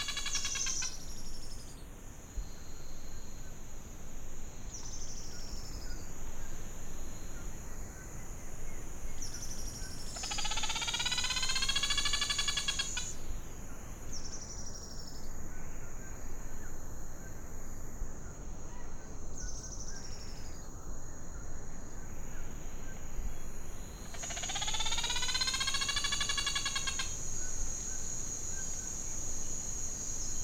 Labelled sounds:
Peruvian Recurvebill (Syndactyla ucayalae)
- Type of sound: song